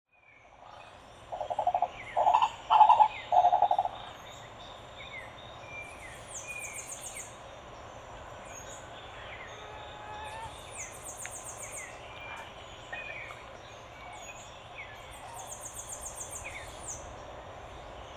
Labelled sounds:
Green Ibis (Mesembrinibis cayennensis)
- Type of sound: song
- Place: STRI laboratory, Isla Colon, Bocas del Toro, Panama
- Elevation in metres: 0
- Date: 2014-03-13 07:30